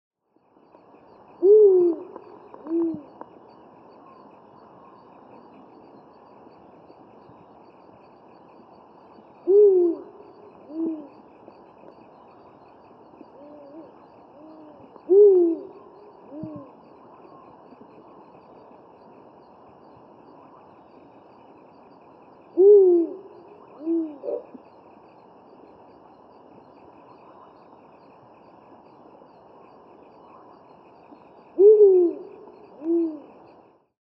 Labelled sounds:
Spotted Eagle-Owl (Bubo africanus)
- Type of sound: song
- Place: Mutinondo Wilderness area, Northern Province, Zambia
- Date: 2017-12-14 04:30